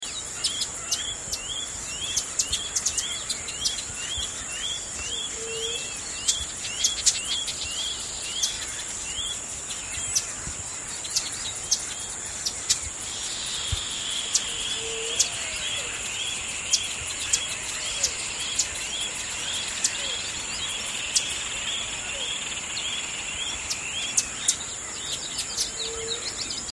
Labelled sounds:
Golden-hooded Tanager (Stilpnia larvata)
- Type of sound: call
- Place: Ammo Dump Ponds, Colon Province, Panama
- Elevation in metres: 100
- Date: 2008-06-30 8:00
- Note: Adults calling at an occupied nest